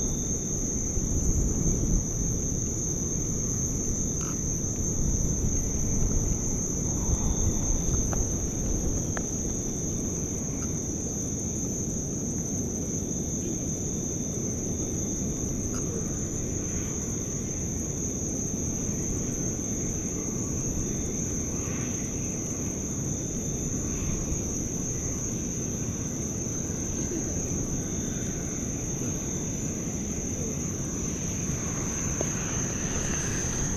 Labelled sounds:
Silver-Bell Cricket (Gryllodinus kerkennensis)
- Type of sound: calling song